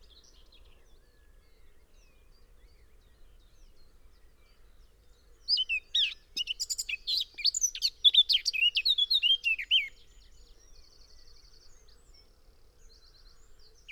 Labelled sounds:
Eurasian Blackcap (Sylvia atricapilla)
- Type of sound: song